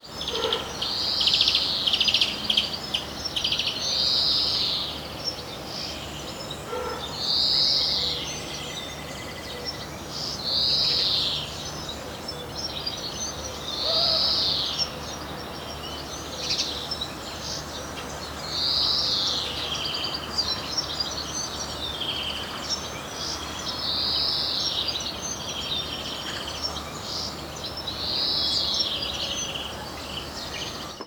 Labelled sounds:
European Greenfinch (Chloris chloris)
- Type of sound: flight call, song
- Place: Santa Maria, Mato Santo Espírito(near Tavira), Tavira, Faro, Portugal
- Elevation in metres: 30
- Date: 2020-04-08 07:53